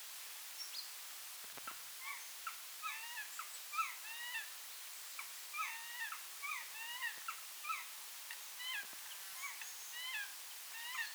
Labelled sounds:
Black Woodpecker (Dryocopus martius)
- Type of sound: begging call